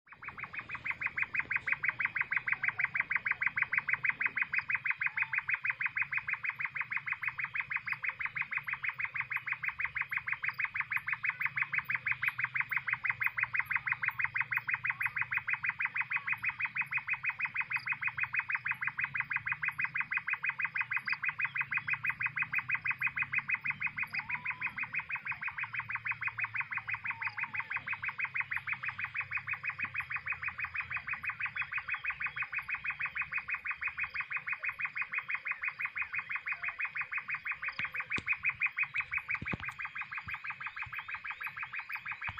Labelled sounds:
Slender-tailed Nightjar (Caprimulgus clarus)
- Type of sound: song
- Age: adult
- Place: Mandegee farm, oloitoktok, Kenya
- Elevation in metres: 1500
- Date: 2021-02-21 19:01
- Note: bird on top of a euphorbia tree